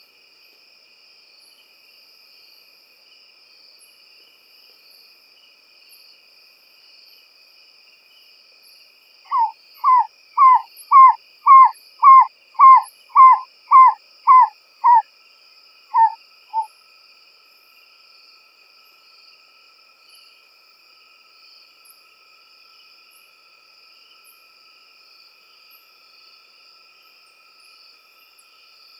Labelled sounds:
African Barred Owlet (Glaucidium capense)
- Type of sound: song